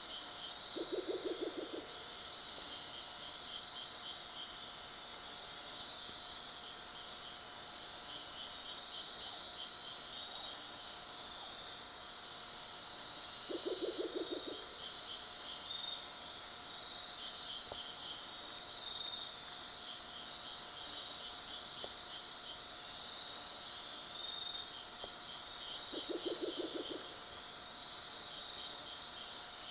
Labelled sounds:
Spectacled Owl (Pulsatrix perspicillata)
- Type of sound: song